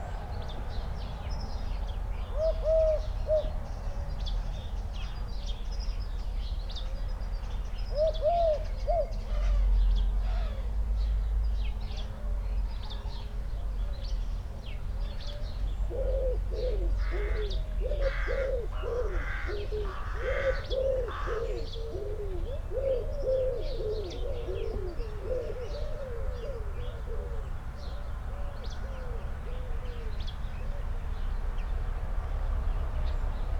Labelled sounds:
Eurasian Collared Dove (Streptopelia decaocto)
- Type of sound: call, song
- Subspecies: decaocto
- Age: adult
- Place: Ryedale District, (near Helperthorpe), North Yorkshire, England, United Kingdom
- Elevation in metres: 80
- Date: 2020-01-10 08:11
- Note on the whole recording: Collared dove song ... SASS ... not filtered ... background noise